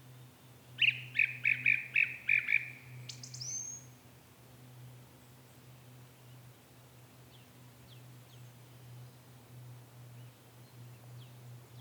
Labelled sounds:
Song Thrush (Turdus philomelos)
- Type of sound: song